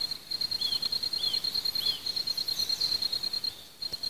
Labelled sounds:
Grey-capped Tyrannulet (Phyllomyias griseocapilla)
- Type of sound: song
- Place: Poções, Bahia, Brazil
- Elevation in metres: 1000
- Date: 2016-05-01 08:00